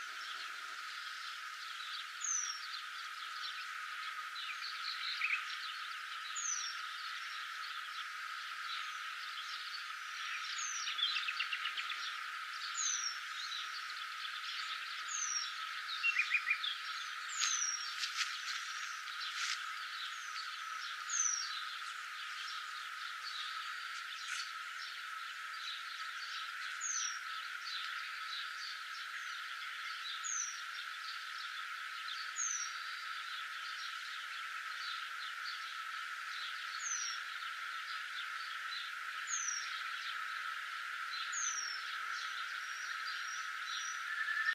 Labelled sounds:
Eurasian Penduline Tit (Remiz pendulinus)
- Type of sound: call